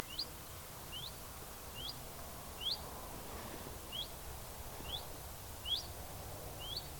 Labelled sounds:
Willow Warbler (Phylloscopus trochilus)
- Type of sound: call
- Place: Philippeville, Namur, Wallonie, Belgium
- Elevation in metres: 280
- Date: 2020-09-06 08:40
- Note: Telinga Pro 5 + Mixpre 3, +10dB, HP Filter 1000Hz, -6dB